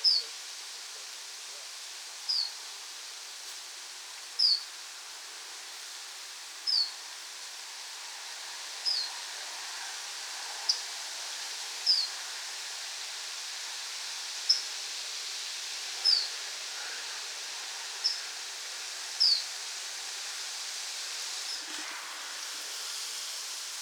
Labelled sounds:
Pine Bunting (Emberiza leucocephalos)